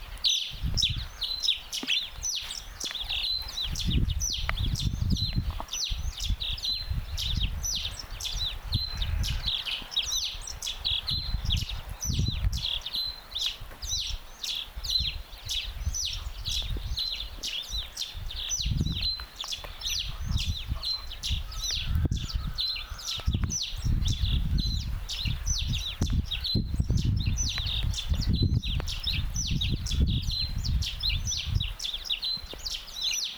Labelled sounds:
Cape Sparrow (Passer melanurus)
- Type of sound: call